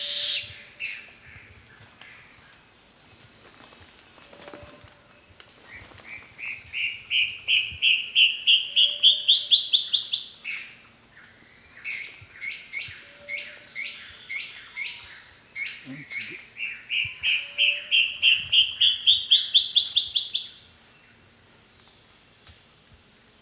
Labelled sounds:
Saturnine Antshrike (Thamnomanes saturninus)
- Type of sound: song